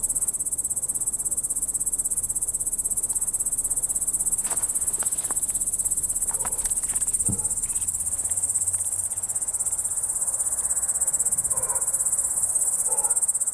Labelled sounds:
Upland Green Bush-cricket (Tettigonia cantans)
- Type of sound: calling song